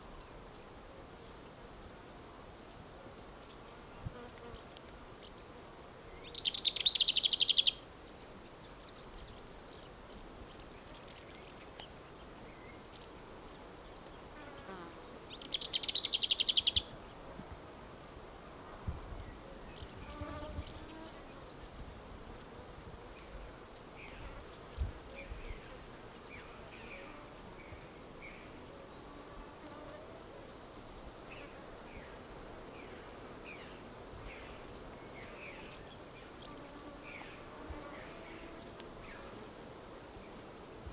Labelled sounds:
Lesser Whitethroat (Curruca curruca)
- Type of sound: song